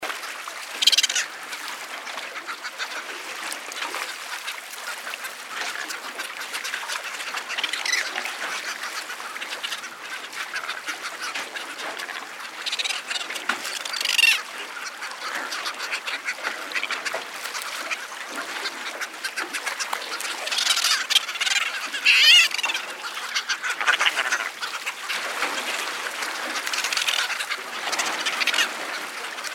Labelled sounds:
Cape Petrel (Daption capense)
- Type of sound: call
- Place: South Bay, approx 7 km S, near Kaikoura, South Island, New Zealand
- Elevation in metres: -30
- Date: 2015-11-21 07:00
- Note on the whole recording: Aggressive vocalizations among several birds as they squabbled over chum being dragged behind boat